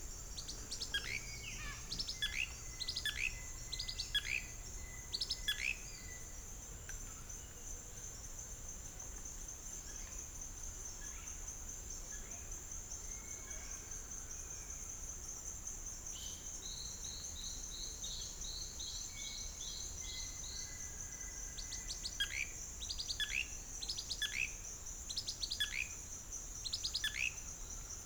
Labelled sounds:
Blue-crowned Manakin (Lepidothrix coronata)
- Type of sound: song
- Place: Pipeline Road, Soberania National Park, Panama
- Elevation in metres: 70
- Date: 2017-04-09 07:05
- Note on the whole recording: Male singing at a lek, with another male singing about 40 m away. He was about 4 m from me when singing, although he was faced away from me or to the side. I joined two recordings at 2:30. Striped Rocket Frog sings many times (e.g., 0:16)